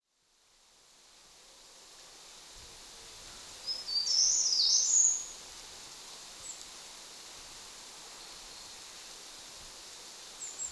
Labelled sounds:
Short-toed Treecreeper (Certhia brachydactyla)
- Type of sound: song
- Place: Viborg, Viborg Municipality, Central Denmark Region, Denmark
- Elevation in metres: 30
- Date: 2023-03-12 09:42